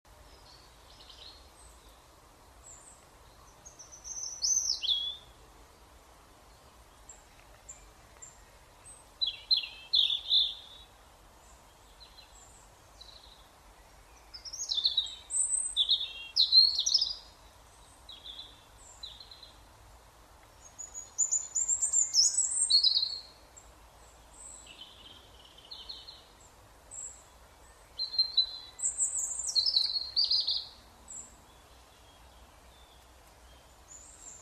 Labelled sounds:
European Robin (Erithacus rubecula)
- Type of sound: song
- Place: Margem do Rio Minho, Vila Nova de Cerveira, Viana do Castelo, Portugal
- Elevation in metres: 0
- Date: 2019-04-13 12:55